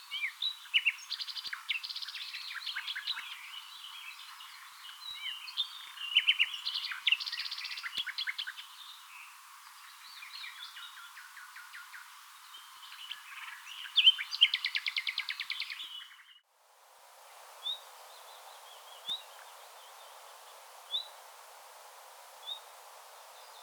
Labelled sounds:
Common Nightingale (Luscinia megarhynchos)
- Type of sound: song